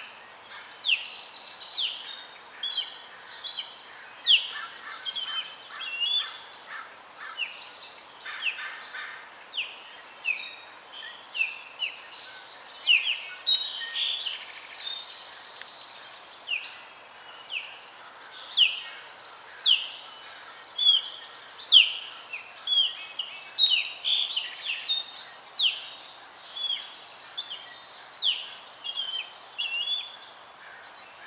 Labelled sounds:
Western Osprey (Pandion haliaetus)